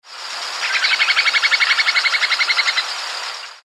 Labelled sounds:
Checkered Woodpecker (Veniliornis mixtus)
- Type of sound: call
- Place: Otamendi, Campana, Buenos Aires, Argentina
- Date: 2001-11-20